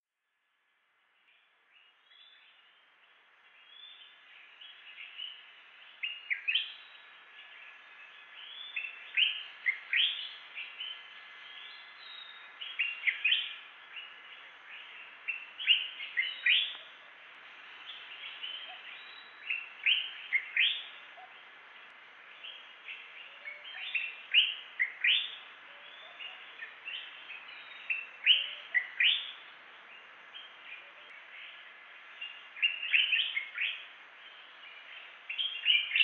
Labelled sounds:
Common Bulbul (Pycnonotus barbatus)
- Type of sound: song
- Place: Serrekunda, Kanifing Municipal Council, West Coast Region, Gambia
- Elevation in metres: 10
- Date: 2018-10-17 06:30